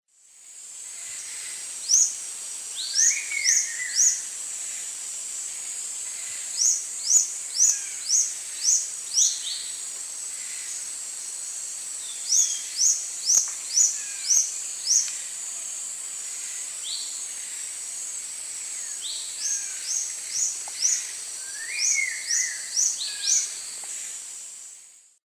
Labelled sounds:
Rufous-tailed Stipplethroat (Epinecrophylla erythrura)
- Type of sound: call, song
- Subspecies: erythrura
- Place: Pastaza: Kapawi area, left bank Río Pastaza, Ecuador
- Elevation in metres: 250